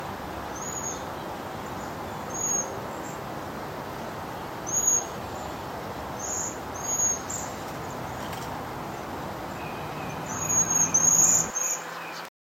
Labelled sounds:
Cedar Waxwing (Bombycilla cedrorum)
- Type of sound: call
- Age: adult
- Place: Santa Cruz, Santa Cruz County, California, United States
- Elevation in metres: 50
- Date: 2022-04-24 8:40
- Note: I was surprised to see these birds, for a number of reasons. They're mostly frugivorous, but a flock of at least ten were descending on a magnolia tree that, to my knowledge, is not currently producing fruit or its bright red seeds. This is also seemingly rather late in the season for this (mostly) non-breeding visitor to be hanging around, especially in large numbers like this. Regardless, I enjoyed the spectacle as it unfolded. The birds were flying in, foraging, and leaving, with new arrivals quickly replacing any departing individuals. The flock mostly stayed high up in the magnolia. Some individuals were also in a nearby plum tree, though this tree is also not producing fruit at this time. The waxwings were also seen in my neighbor's nearby magnolia and in a tree across the street. My yard is in a suburban area, but opens up in the back to a gulch with coast live oak, California bay myrtle, and California buckeye trees. At the time of the recording, it was a warm, sunny day with good lighting. I modified this recording slightly using Audacity, cutting out excess noise and trimming the recording